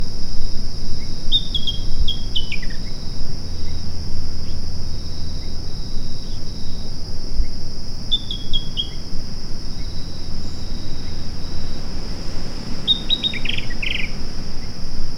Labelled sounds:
Norfolk Robin (Petroica multicolor)
- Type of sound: song
- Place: Norfolk Island National Park, Australia
- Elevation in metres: 160
- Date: 2016-02-26 12:30